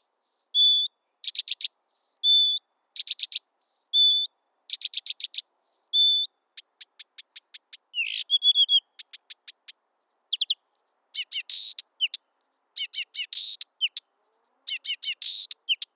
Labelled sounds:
Blyth's Reed Warbler (Acrocephalus dumetorum)
- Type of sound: song